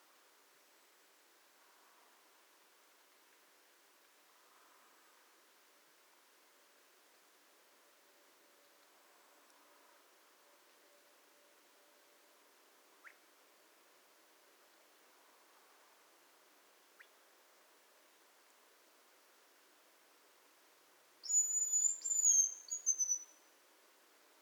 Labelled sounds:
Hazel Grouse (Tetrastes bonasia)